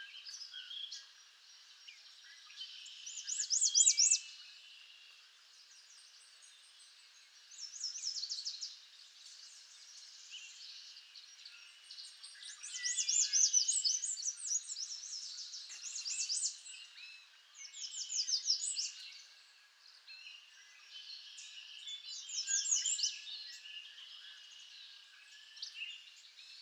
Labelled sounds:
American Redstart (Setophaga ruticilla)
- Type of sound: subsong